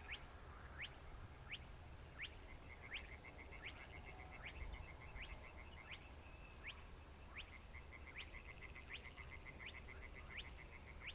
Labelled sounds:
Spotted Crake (Porzana porzana)
- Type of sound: song